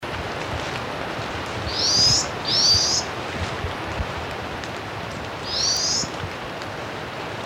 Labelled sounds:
White-banded Tyrannulet (Mecocerculus stictopterus)
- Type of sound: call
- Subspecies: stictopterus
- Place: Pichincha: sw-slope of Volcán Corazon, Ecuador
- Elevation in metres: 3150
- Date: 1995-01-18 15:30